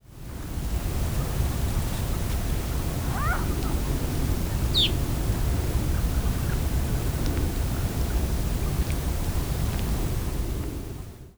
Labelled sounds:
Common Reed Bunting (Emberiza schoeniclus)
- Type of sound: call
- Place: Gemeinde Gaißau (near Gaißau), Bregenz District, Vorarlberg, Austria
- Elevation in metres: 400
- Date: 2022-12-08 13:00